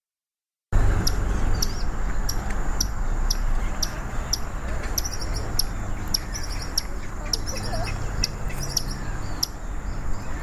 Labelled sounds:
Common Tody-Flycatcher (Todirostrum cinereum)
- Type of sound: call
- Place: Botanic Gardens, Georgetown, Guyana
- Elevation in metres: 0
- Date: 2010-03-13 07:05